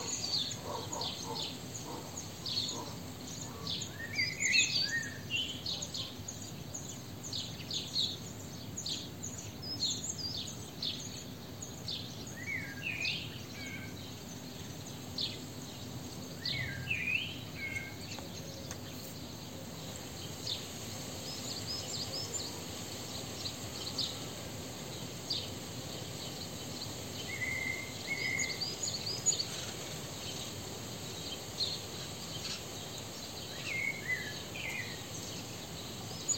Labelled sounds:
Coal Tit (Periparus ater)